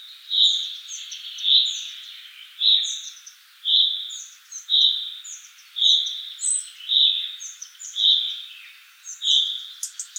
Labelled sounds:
Spotted Flycatcher (Muscicapa striata)